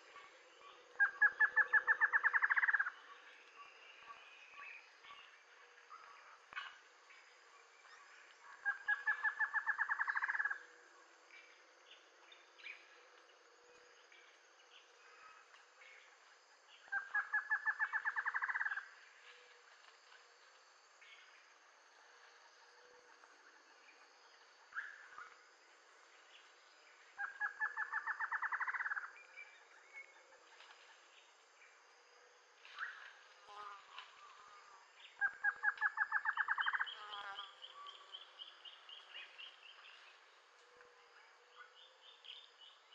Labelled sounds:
Bolivian Slaty Antshrike (Thamnophilus sticturus)
- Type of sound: song